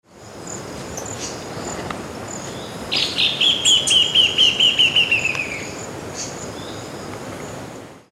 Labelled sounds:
Narrow-billed Woodcreeper (Lepidocolaptes angustirostris)
- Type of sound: song
- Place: Jujuy: PN Calilegua: Arroyo del Medio, Argentina
- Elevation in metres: 1000
- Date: 2000-02-16 19:30
- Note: Tape ref. (A 443)